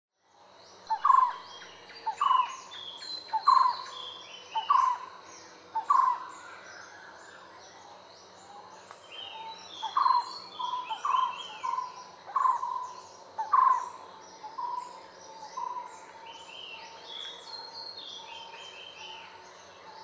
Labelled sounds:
Brown-headed Barbet (Psilopogon zeylanicus)
- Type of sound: song
- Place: Udawalawa area, Sri Lanka
- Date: 2016-03-29 6:00